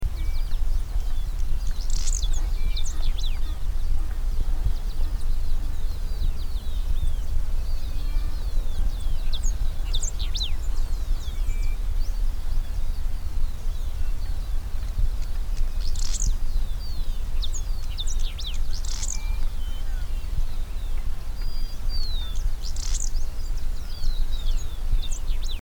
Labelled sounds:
Short-tailed Field Tyrant (Muscigralla brevicauda)
- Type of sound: song
- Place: Pueblo Libre, Yungay, Ancash, Peru
- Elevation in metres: 2000
- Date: 2005-03-01 7:00